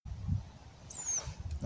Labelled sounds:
Red-throated Pipit (Anthus cervinus)
- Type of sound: call, flight call
- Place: Oprisavci, Općina Oprisavci, Brodsko-posavska županija, Croatia
- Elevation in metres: 80
- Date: 2021-10-17 10:00